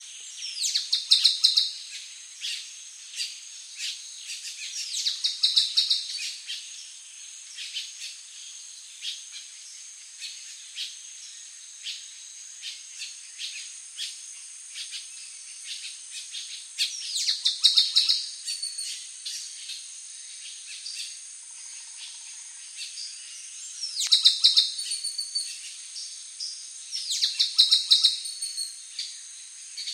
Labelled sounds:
Carib Grackle (Quiscalus lugubris)
- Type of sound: call
- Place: La Poudrière, Cayenne, French Guiana
- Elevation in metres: 0
- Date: 2018-03-02 09:30